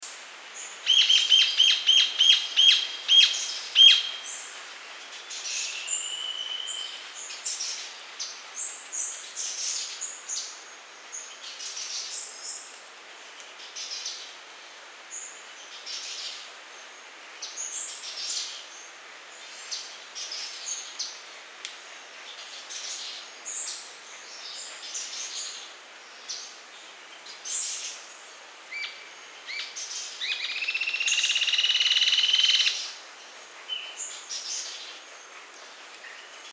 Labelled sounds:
Rufous-tailed Jacamar (Galbula ruficauda)
- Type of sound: call, song
- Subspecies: melanogenia
- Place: Carara NP Loop trail, Costa Rica
- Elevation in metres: 90
- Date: 2016-11-20 09:38